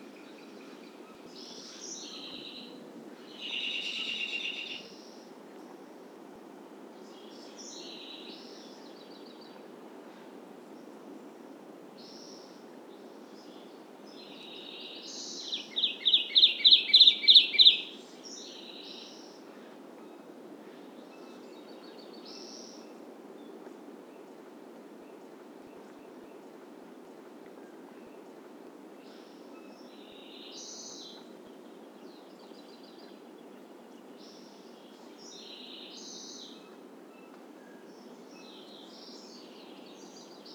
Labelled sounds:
Kentucky Warbler (Geothlypis formosa)
- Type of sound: song